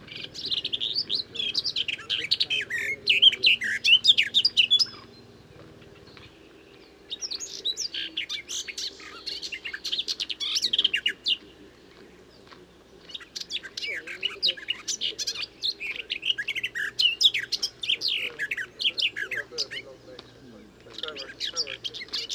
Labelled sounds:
Garden Warbler (Sylvia borin)
- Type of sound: song